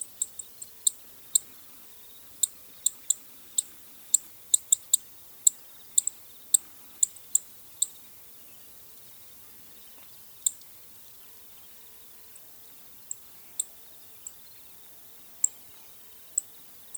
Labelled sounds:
Bell's Sparrow (Artemisiospiza belli)